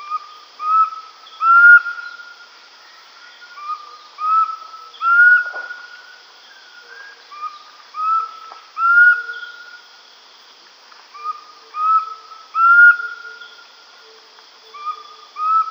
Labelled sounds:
Black Cuckoo (Cuculus clamosus)
- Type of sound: song